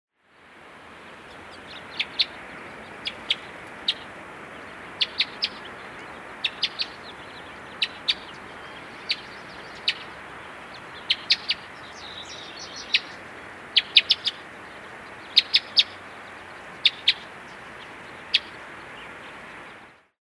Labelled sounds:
Hermit Thrush (Catharus guttatus)
- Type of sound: call
- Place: Bird and Butterfly Garden, Tijuana River Valley Regional Park, San Diego Co, California, United States
- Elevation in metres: 10
- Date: 2012-03-23 11:46
- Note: chup